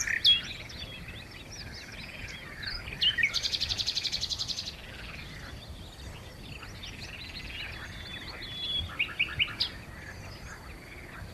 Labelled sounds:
Common Nightingale (Luscinia megarhynchos)
- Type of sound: song